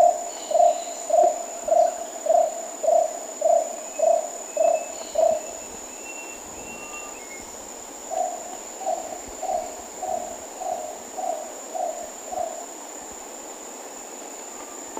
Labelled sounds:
Scarlet-crowned Barbet (Capito aurovirens)
- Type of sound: song